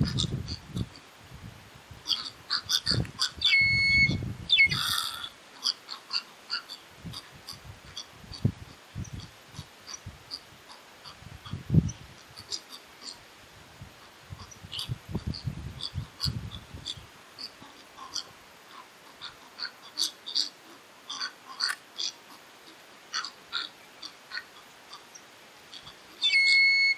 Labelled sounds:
Whistling Heron (Syrigma sibilatrix)